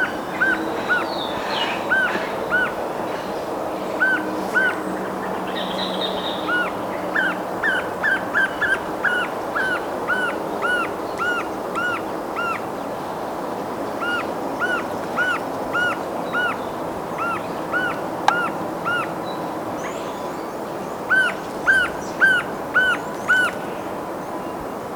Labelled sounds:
Abyssinian Scimitarbill (Rhinopomastus minor)
- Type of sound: song